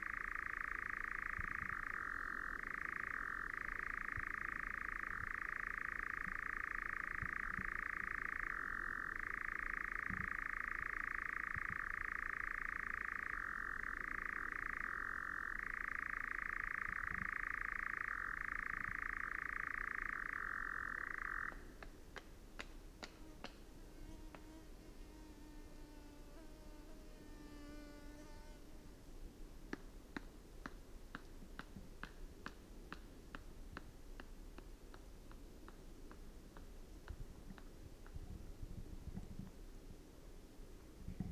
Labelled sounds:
European Nightjar (Caprimulgus europaeus)
- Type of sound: song